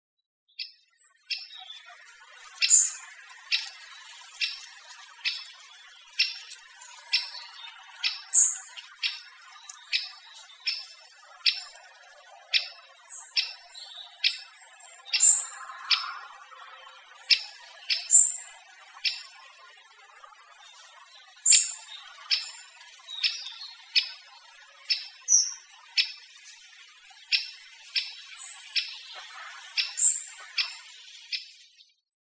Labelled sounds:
Great Spotted Woodpecker (Dendrocopos major)
- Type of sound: alarm call, call
- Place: Berlare, East Flanders, Flemish Region, Belgium
- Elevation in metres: 0
- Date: 2006-06-22 17:00